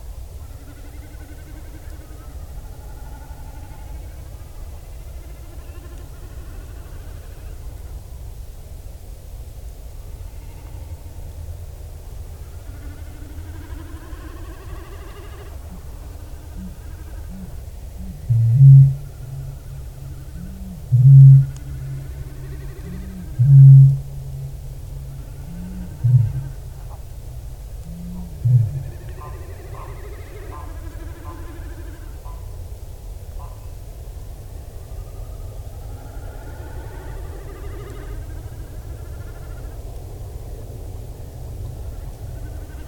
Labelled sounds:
Eurasian Bittern (Botaurus stellaris)
- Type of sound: song